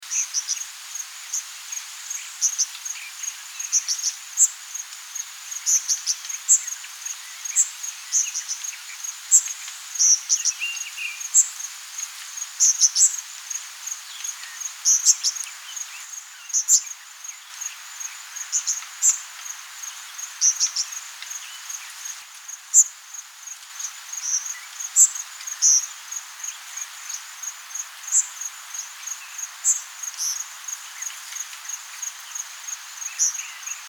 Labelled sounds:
White-eyed Slaty Flycatcher (Melaenornis fischeri)
- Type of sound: call
- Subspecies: nyikensis
- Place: Malawi - Luwawa Forest Lodge area, Mzimba, Northern Region, Malawi
- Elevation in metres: 1600
- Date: 2015-11-28 16:51